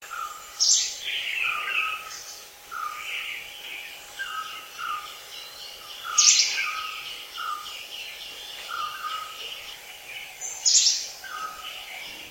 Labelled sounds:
Green Warbler (Phylloscopus nitidus)
- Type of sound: call
- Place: Sinharaja, Sri Lanka
- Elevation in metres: 800
- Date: 2013-12-02 06:00